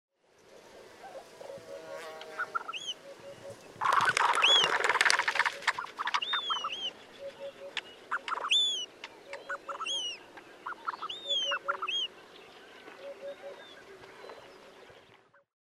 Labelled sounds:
Black-faced Sandgrouse (Pterocles decoratus)
- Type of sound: call, take-off call